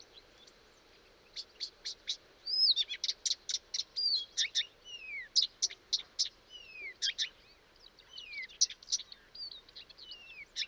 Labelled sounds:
Blyth's Reed Warbler (Acrocephalus dumetorum)
- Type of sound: song